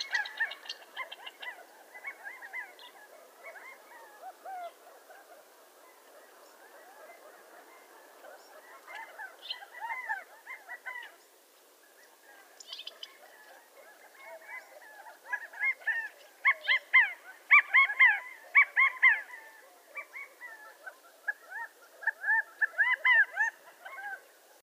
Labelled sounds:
California Quail (Callipepla californica)